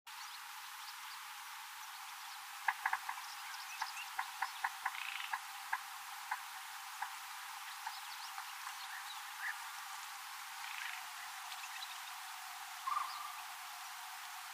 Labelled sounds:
Common Moorhen (Gallinula chloropus)
- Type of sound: call
- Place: área recreativa del real de la jara, sevilla, andalucía, Spain
- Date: 2015-06-15